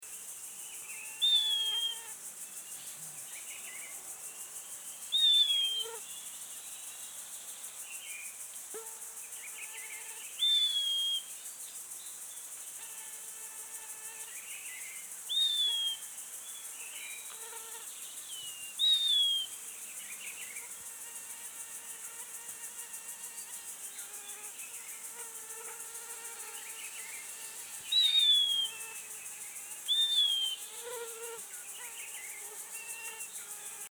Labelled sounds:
Plumbeous Kite (Ictinia plumbea)
- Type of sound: call
- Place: Margem do Rio Turvo, Olímpia, São Paulo, Brazil
- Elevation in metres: 480
- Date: 2018-01-21 11:31